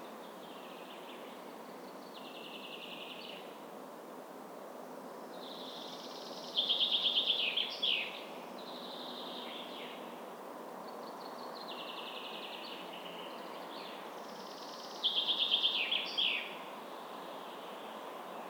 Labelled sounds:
Common Chaffinch (Fringilla coelebs)
- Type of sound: song